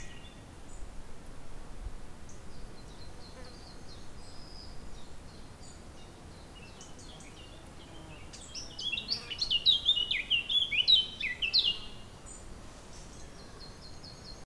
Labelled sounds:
Eurasian Blackcap (Sylvia atricapilla)
- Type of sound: song